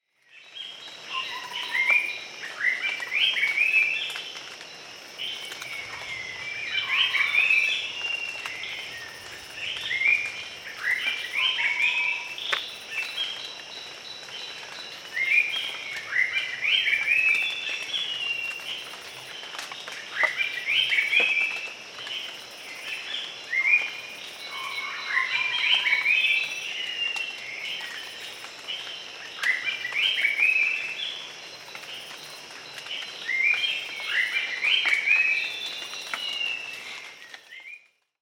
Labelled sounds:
Yellow-browed Bulbul (Acritillas indica)
- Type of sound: song
- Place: Sinharaja Forest Reserve, Sri Lanka
- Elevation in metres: 650
- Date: 2014-05-29 07:30